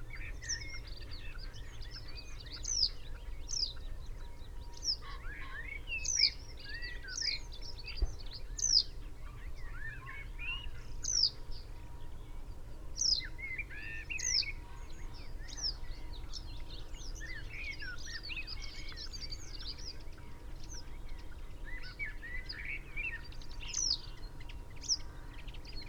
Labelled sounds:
Western Yellow Wagtail (Motacilla flava)